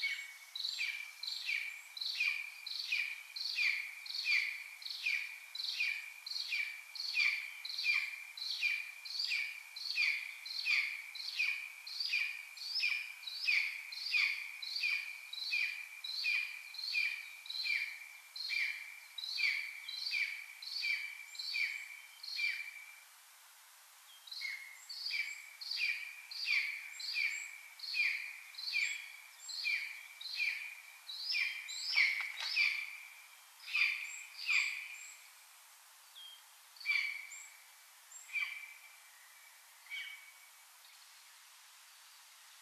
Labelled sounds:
Lesser Spotted Eagle (Clanga pomarina)
- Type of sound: call